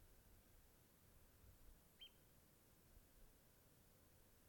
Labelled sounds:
Eurasian Oystercatcher (Haematopus ostralegus)
- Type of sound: nocturnal flight call
- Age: adult
- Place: Kinloch, Isle of Rum, Scotland, United Kingdom
- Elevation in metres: 10
- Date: 2021-03-19 22:05